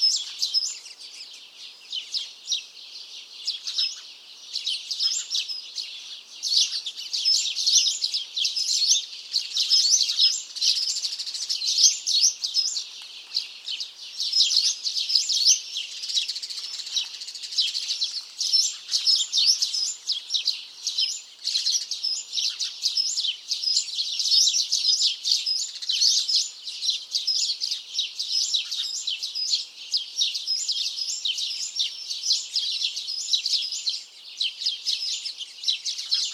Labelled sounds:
Spanish Sparrow (Passer hispaniolensis)